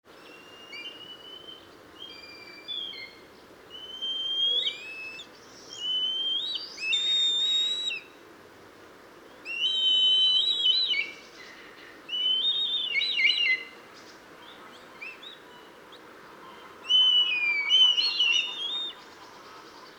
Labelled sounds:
Red Kite (Milvus milvus)
- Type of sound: begging call
- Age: juvenile
- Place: Västra Götaland, Sweden
- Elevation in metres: 160
- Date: 2013-07-26 10:50
- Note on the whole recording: Two juvenils on nest